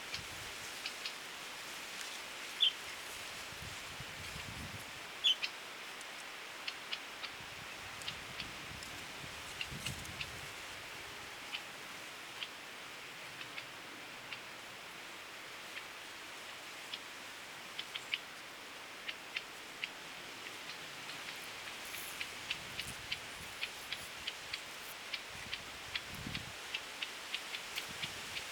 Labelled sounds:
Bluethroat (Luscinia svecica)